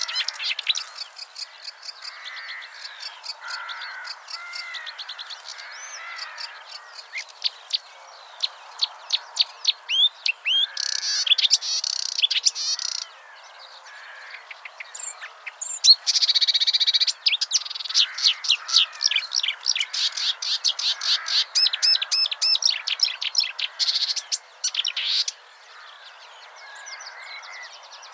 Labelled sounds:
Marsh Warbler (Acrocephalus palustris)
- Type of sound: song